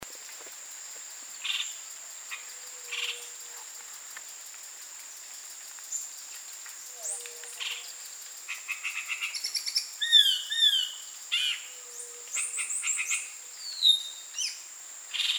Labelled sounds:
Epaulet Oriole (Icterus cayanensis)
- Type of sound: song
- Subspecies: cayanensis
- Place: Lago Sandoval, Madre de Dios, Peru
- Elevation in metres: 200
- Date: 2013-12-06 10:30
- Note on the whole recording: Natural vocalizations from a bird (unseen at time of recording, but seen shortly thereafter) about 3-6m up in Mauritia palm swamp along trail to lake. Note extensive mimicry